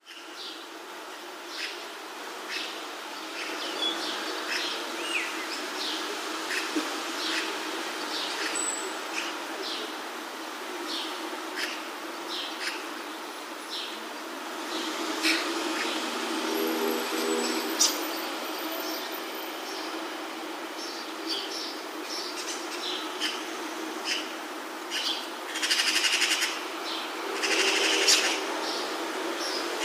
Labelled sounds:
Eurasian Magpie (Pica pica)
- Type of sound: call
- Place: Villeurbanne, Rhône, Auvergne-Rhône-Alpes, France
- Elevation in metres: 180
- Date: 2017-01-12 09:00